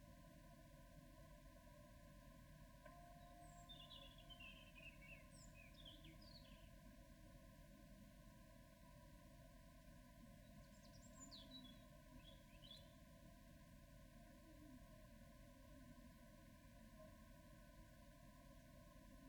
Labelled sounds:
Common Blackbird (Turdus merula)